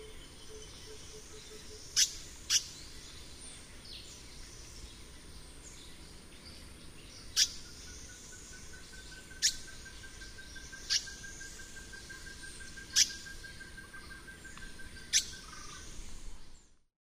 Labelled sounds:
Crested Malimbe (Malimbus malimbicus)
- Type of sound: call